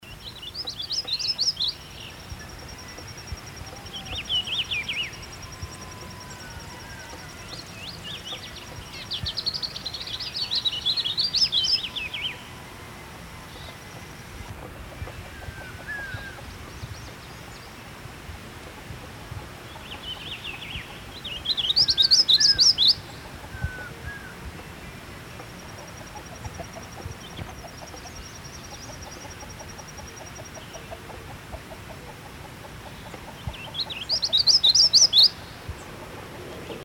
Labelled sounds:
Brown-capped Vireo (Vireo leucophrys)
- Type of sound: song
- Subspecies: josephae
- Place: Azuay: upper Yunguilla Valley, Ecuador
- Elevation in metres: 1650
- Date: 2009-03-02 10:25
- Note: Semi-humid forest